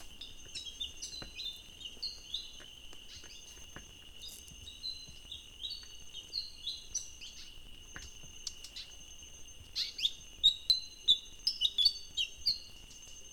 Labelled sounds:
Olive Sunbird (Cyanomitra olivacea)
- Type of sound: song
- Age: adult
- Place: New Debiso, Bia, Western Region, Ghana
- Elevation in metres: 200
- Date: 2001-01-19 14:00
- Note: No modification. Bia NP, a trail within walking distance from the New Debiso entrance, but no exact location